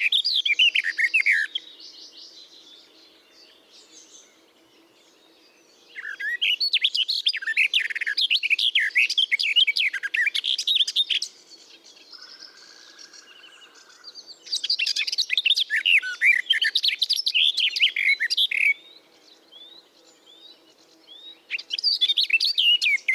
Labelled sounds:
Garden Warbler (Sylvia borin)
- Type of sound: song